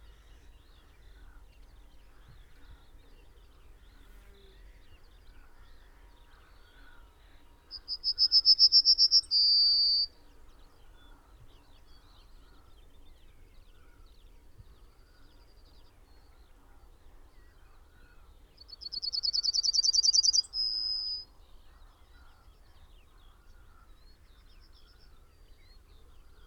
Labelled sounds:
Yellowhammer (Emberiza citrinella)
- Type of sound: song